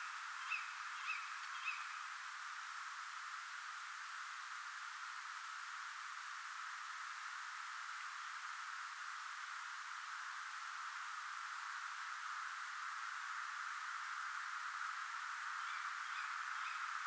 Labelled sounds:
Tawny Owl (Strix aluco)
- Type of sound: call